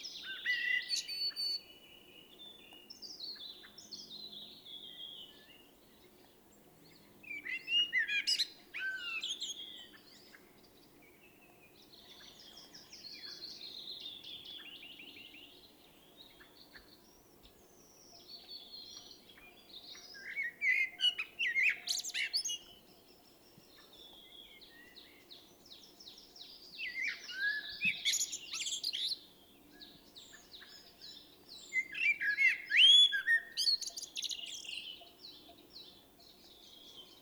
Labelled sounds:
Common Blackbird (Turdus merula)
- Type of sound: song